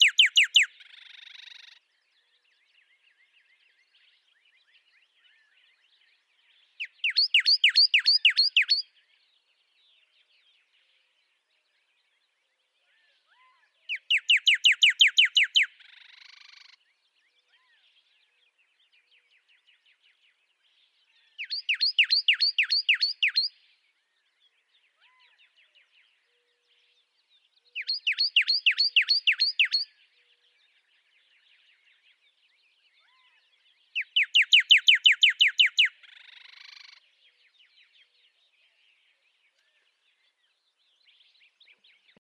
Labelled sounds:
Pyrrhuloxia (Cardinalis sinuatus)
- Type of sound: song